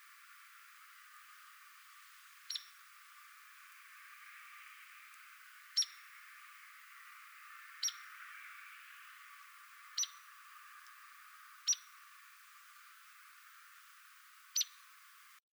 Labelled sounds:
Hairy Woodpecker (Leuconotopicus villosus)
- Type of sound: call